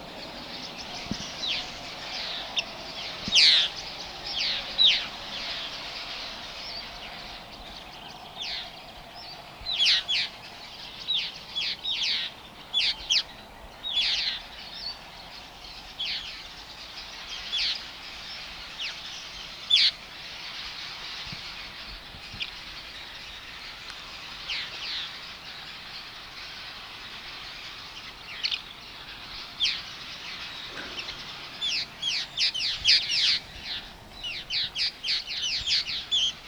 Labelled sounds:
South African Cliff Swallow (Petrochelidon spilodera)
- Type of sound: call